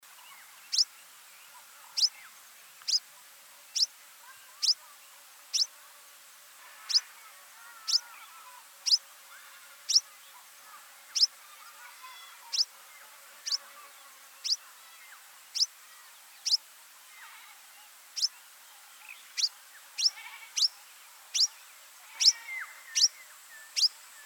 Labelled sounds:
Malindi Pipit (Anthus melindae)
- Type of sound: call
- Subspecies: melindae
- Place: northern Arabuko-Sokoke grass area, Malindi, Kilifi County (approx loc), Kenya
- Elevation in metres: 80
- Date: 2018-12-03 10:30